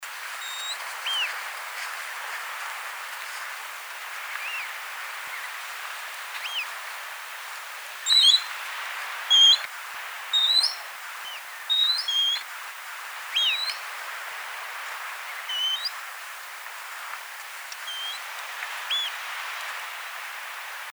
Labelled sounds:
Great Stone-curlew (Esacus recurvirostris)
- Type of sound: call, flight call
- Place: Modhva Beach, Gujarat, India
- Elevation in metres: 0
- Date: 2015-01-20 10:50